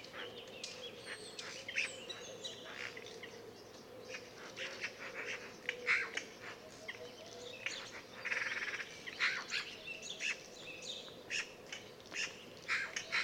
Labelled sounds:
Eurasian Magpie (Pica pica)
- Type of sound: call